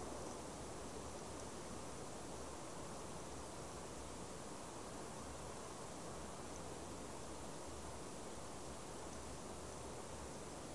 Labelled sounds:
Cetti's Warbler (Cettia cetti)
- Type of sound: song